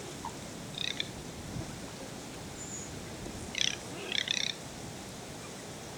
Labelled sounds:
Garganey (Spatula querquedula)
- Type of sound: Nocturnal call
- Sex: male
- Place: Arrondissement de Montbard (near Époisses), Côte-d'Or, Bourgogne-Franche-Comté, France
- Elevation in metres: 240
- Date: 2022-03-16 00:34